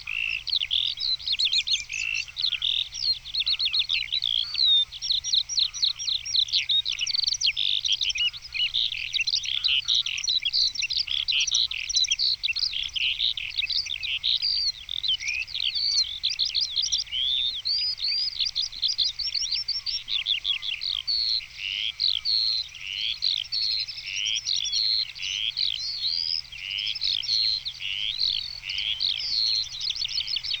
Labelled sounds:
Eurasian Skylark (Alauda arvensis)
- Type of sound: song